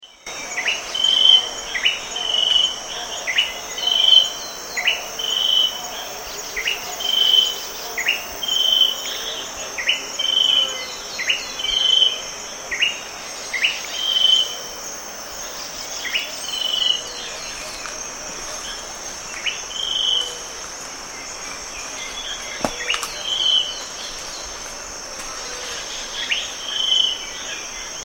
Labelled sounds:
Trilling Tailorbird (Orthotomus chloronotus)
- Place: Hamut, Baliuag, Sierra Madre Mountains, Luzon, Philippines
- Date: 2009-05-12 07:00